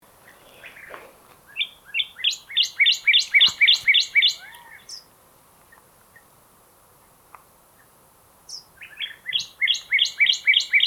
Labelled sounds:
Northern Cardinal (Cardinalis cardinalis)
- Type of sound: song
- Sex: male
- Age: adult
- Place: Waterman Creek, Yavapai County, Arizona, United States
- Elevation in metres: 1000
- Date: 2022-05-16 07:30
- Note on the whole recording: About 15m away in desert riparian